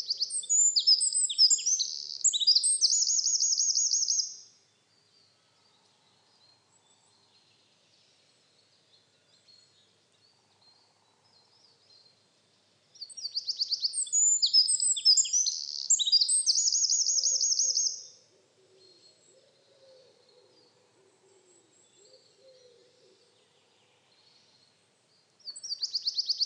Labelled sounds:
Eurasian Wren (Troglodytes troglodytes)
- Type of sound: song